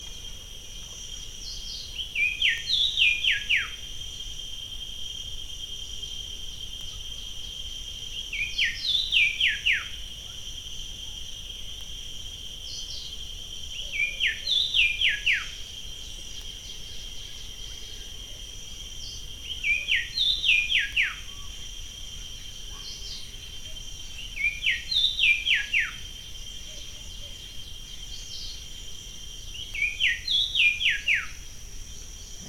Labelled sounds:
Sumichrast's Wren (Hylorchilus sumichrasti)
- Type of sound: song
- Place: Vega del Sol area, Oaxaca, Mexico
- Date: 2003-04-17 08:00
- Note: ID certainty 100%. (Archiv. tape 169 side A track 4 seq. A)